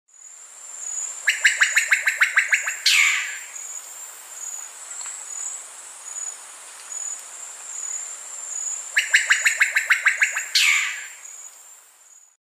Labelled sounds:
Solitary Cacique (Cacicus solitarius)
- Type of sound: call
- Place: Sucumbíos: Pañacocha, left (n) bank Río Napo, Ecuador
- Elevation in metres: 230